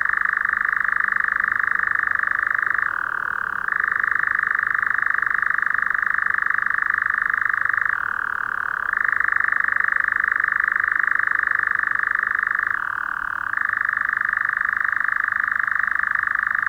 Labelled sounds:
European Nightjar (Caprimulgus europaeus)